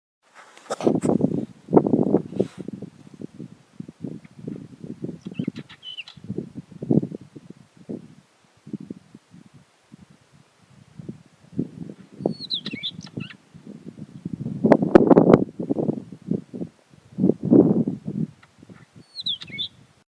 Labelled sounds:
Finsch's Wheatear (Oenanthe finschii)
- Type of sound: call, song
- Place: Eastern Province, Saudi Arabia
- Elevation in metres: 460
- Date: 2016-01-30 11:30